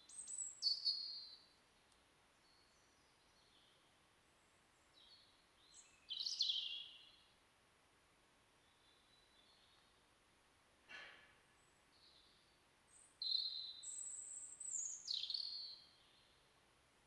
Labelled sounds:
European Robin (Erithacus rubecula)
- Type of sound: song